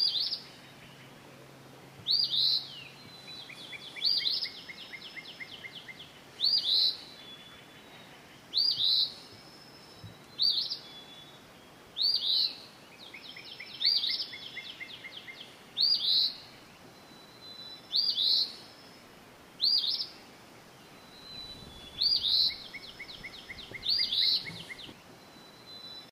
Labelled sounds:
Eastern Phoebe (Sayornis phoebe)
- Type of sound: song